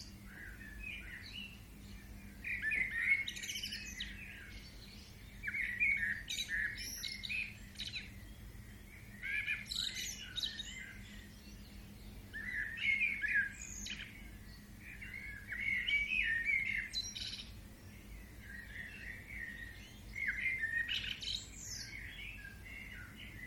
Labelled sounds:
Common Blackbird (Turdus merula)
- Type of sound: song